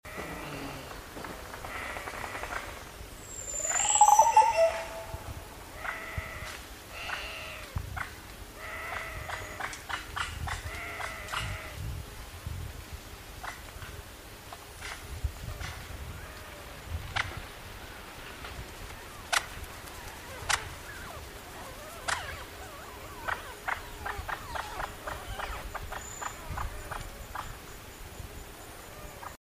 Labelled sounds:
Green Oropendola (Psarocolius viridis)
- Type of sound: call, song
- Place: Saint-Eugène, Petit Saut lake, French Guiana
- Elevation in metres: 50
- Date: 2004-10-24
- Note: song and various calls at nest